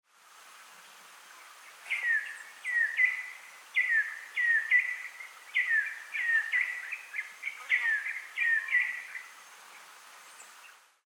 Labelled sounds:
African Emerald Cuckoo (Chrysococcyx cupreus)
- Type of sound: song
- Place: Mubwindi trail, Ruhija, Bwindi Impenetrable Forest, Uganda
- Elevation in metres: 2200
- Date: 2015-02-27 10:10